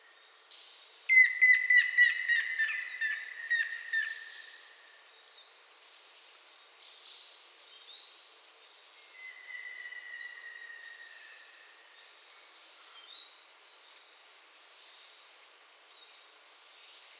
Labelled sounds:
Grey-headed Woodpecker (Picus canus)
- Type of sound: song
- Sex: female, male
- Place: Włodawa (near Żłobek), włodawski, lubelskie, Poland
- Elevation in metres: 160
- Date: 2019-03-21 09:00